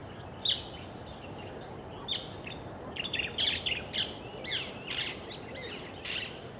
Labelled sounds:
Rose-ringed Parakeet (Psittacula krameri)
- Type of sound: call, flight call
- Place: Nature trail (near Serrekunda), Sere Kunda West, Kanifing, Gambia
- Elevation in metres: 0
- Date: 2023-02-12 13:00
- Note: Call perched and in fight of 4 birds